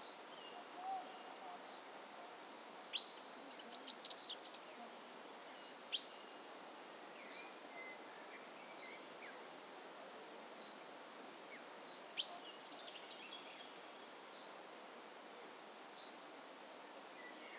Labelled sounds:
Common Chaffinch (Fringilla coelebs)
- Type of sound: call